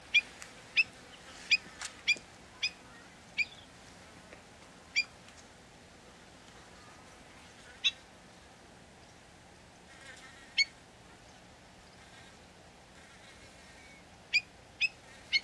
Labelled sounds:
Black-winged Stilt (Himantopus himantopus)
- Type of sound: call
- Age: adult, juvenile
- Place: La Faute-sur-Mer, Vendée, Pays de la Loire, France
- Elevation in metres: 0
- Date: 2019-08-21 10:30